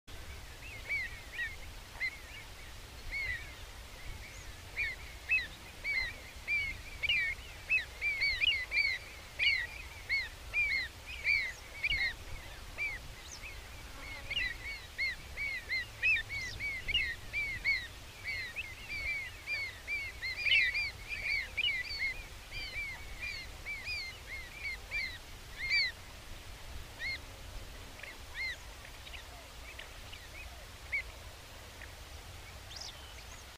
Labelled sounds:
Pied Avocet (Recurvirostra avosetta)
- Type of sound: alarm call
- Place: salinas de bonanza, sanlúcar de barrameda, cádiz, andalucía, Spain
- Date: 2016-06-18
- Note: Acosando a una gaviota porque esta avoceta tenía el nido cerca